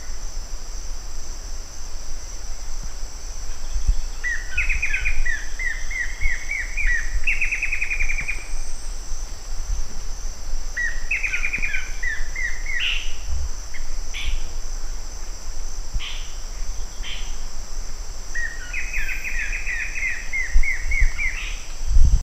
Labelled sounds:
Blackish Antbird (Cercomacroides nigrescens)